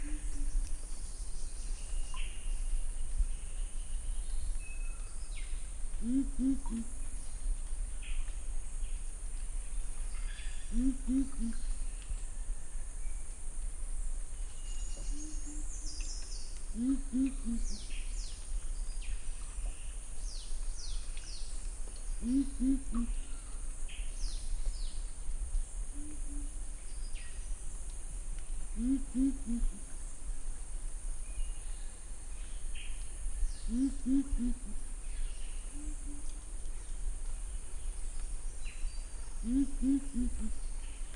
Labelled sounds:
Ivory-billed Coucal (Centropus menbeki)
- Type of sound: call
- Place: Papua New Guinea Kwatu Lodge, Ketu River (Elevala River tributary), Western Province, Papua New Guinea
- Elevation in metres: 20
- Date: 2011-06-24